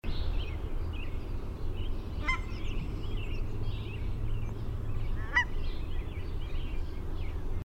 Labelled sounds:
Cackling Goose (Branta hutchinsii)
- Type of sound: call
- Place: Martindale Flats, Central Saanich, Vancouver Island, BC, Canada
- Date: 2013-03-30 06:51